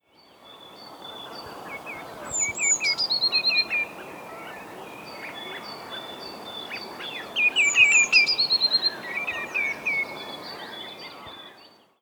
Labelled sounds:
Common Greenshank (Tringa nebularia)
- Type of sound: flight call
- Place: Viikki-Vanhankaupunginlahti, Helsinki, Uusimaa, Finland
- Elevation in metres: 0
- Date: 2020-05-08 05:00